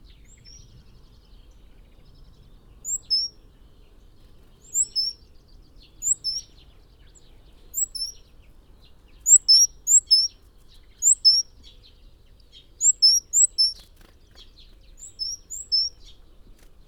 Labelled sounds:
Great Tit (Parus major)
- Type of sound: call